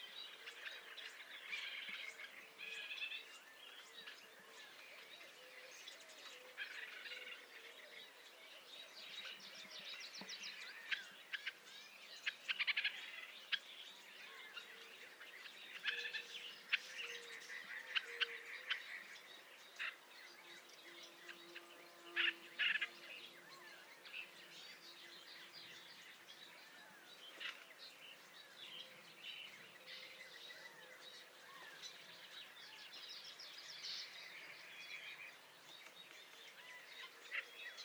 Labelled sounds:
White-breasted Nuthatch (Sitta carolinensis)